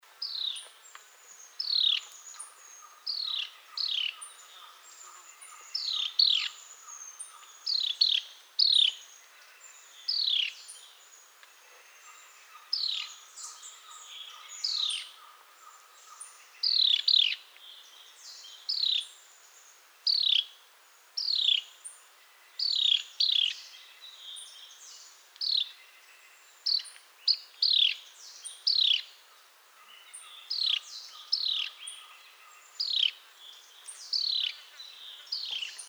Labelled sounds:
House Wren (Troglodytes aedon)
- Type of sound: call
- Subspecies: cahooni
- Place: Mesa El Campanero, Yécora, Sonora, Mexico
- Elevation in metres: 2000
- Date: 2013-08-16 09:48
- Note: 2nd recording of this individual of two